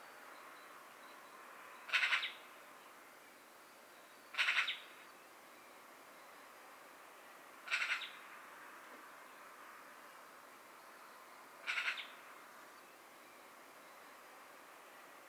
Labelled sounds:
Eurasian Magpie (Pica pica)
- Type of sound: call
- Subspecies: pica
- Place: IJsselstein, IJsselstein, Utrecht, Netherlands
- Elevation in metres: 0
- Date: 2020-03-29 06:12